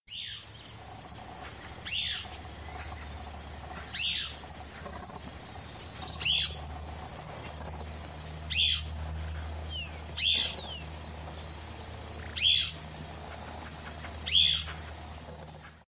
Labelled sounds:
Large-tailed Antshrike (Mackenziaena leachii)
- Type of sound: call
- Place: Alrededores Paso Centurión, Cerro Largo, Uruguay
- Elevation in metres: 70
- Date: 2012-03-13 07:30